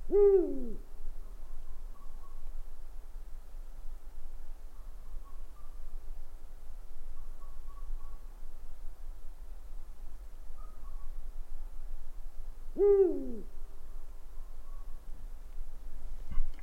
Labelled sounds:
Eurasian Eagle-Owl (Bubo bubo)
- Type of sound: song